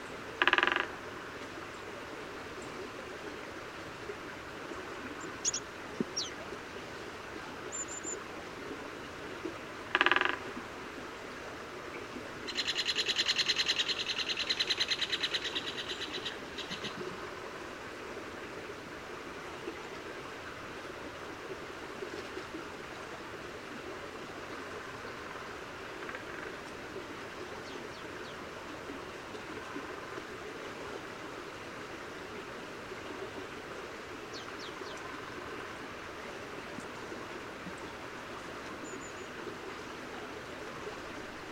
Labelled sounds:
Great Spotted Woodpecker (Dendrocopos major)